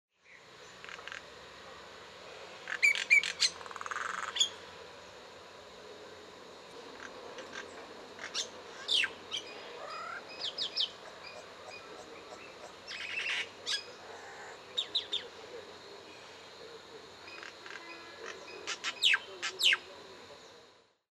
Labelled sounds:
Common Myna (Acridotheres tristis)
- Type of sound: call
- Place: Kitulgala village area, Sri Lanka
- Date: 2016-03-20 9:00